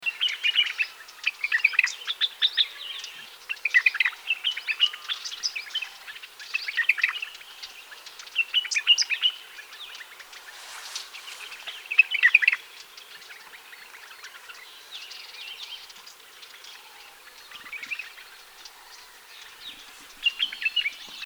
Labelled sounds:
White-eared Bulbul (Pycnonotus leucotis)
- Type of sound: song
- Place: Kutch, Gujarat, India
- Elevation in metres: 10
- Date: 2016-01-25 07:30